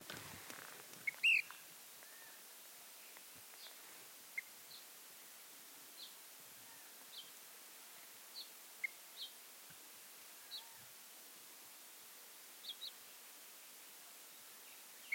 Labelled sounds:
Ash-throated Flycatcher (Myiarchus cinerascens)
- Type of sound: song
- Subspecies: cinerascens
- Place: Bill Williams River NWR, Arizona, United States
- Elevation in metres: 150
- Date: 2014-04-28 6:30
- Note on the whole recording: Bird singing while patrolling territory, flying from perch to perch along a rocky ridgecrest every minute or so